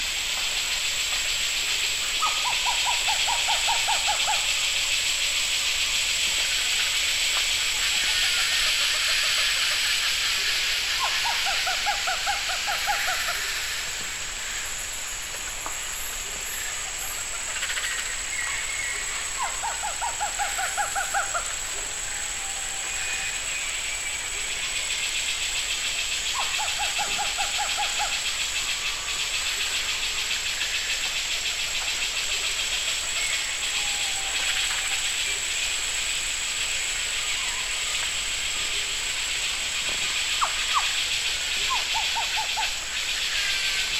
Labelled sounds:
Blue-crowned Trogon (Trogon curucui)
- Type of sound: song
- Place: Gareno Lodge, Napo, Ecuador
- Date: 2006-02-17 10:00
- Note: ID certainty 90%. (Archiv. tape 192 side B track 43 seq. A)